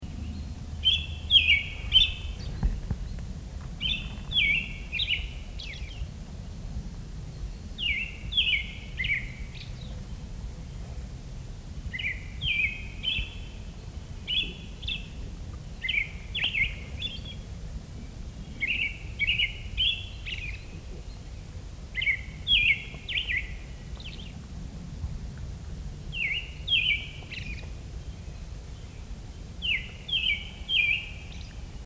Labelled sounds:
American Robin (Turdus migratorius)
- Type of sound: song
- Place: Hill Higher State Forest, Town of Harmony (near Panama), Chautauqua County, New York, United States
- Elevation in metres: 550
- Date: 2015-04-18 08:00